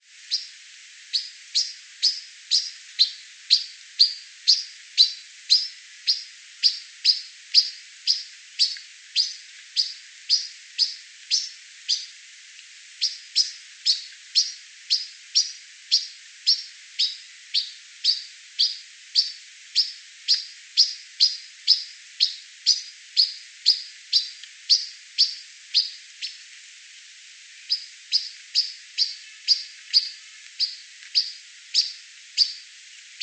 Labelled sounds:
European Pied Flycatcher (Ficedula hypoleuca)
- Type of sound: call
- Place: Montardon, Pyrénées-Atlantiques, Aquitaine, France
- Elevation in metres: 200
- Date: 2013-08-14 10:00
- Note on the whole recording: On a birch, in my garden. Various birds visited the tree throughout the morning, often by emitting long series of the same call